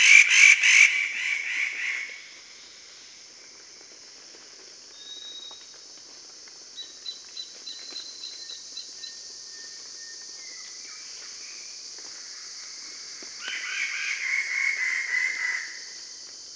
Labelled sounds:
Standardwing (Semioptera wallacii)
- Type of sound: song